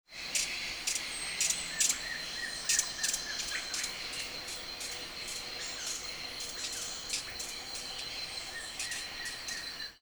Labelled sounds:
Blue-fronted Lancebill (Doryfera johannae)
- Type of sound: call
- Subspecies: johannae
- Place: Wildsumaco, 5km NW Guagua Sumaco, Napo, Ecuador
- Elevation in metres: 1450
- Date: 2011-02-23 8:30
- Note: Made during feeding